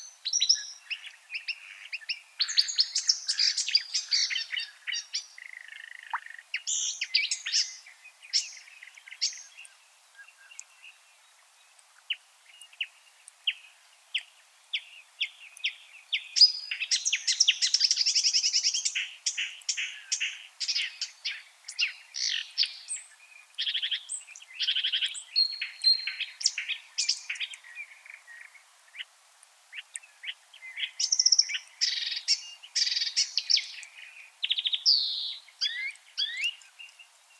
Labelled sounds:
Marsh Warbler (Acrocephalus palustris)
- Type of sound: song